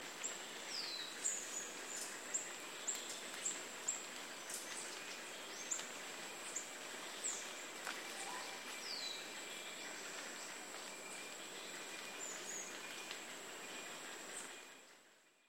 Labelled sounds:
Little Green Sunbird (Anthreptes seimundi)
- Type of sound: call
- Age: adult
- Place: Réserve naturelle de Mabi Yaya, La Mé, Lagunes District, Ivory Coast
- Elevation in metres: 120
- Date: 2023-11-05 12:00
- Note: Group foraging at mid storey in secondary forest